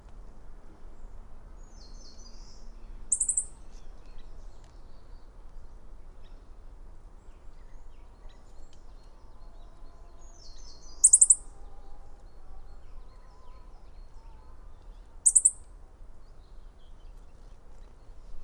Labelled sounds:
Asian Stubtail (Urosphena squameiceps)
- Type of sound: alarm call, call
- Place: Wolpyeong-dong area, West Daejeon, South Korea
- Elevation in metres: 80
- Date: 2014-04-22 10:00